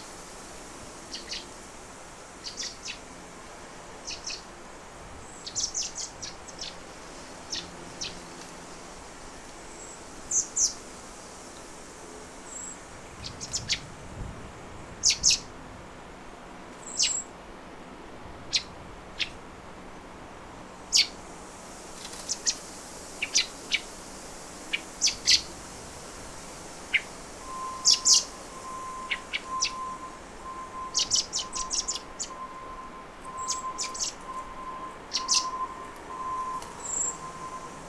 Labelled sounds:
Common Blackbird (Turdus merula)